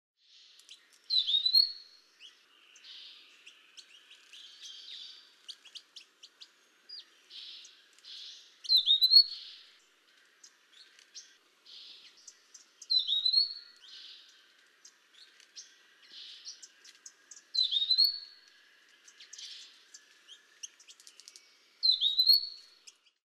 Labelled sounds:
Grey-headed Canary-flycatcher (Culicicapa ceylonensis)